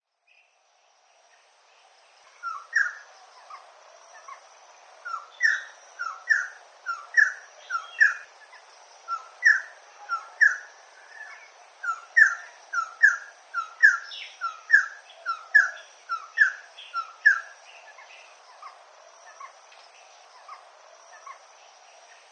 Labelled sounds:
Ruddy Kingfisher (Halcyon coromanda)
- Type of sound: song
- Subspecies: coromanda
- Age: adult
- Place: Pulau Indah, Selangor, Malaysia
- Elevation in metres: 10
- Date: 2023-03-07 09:30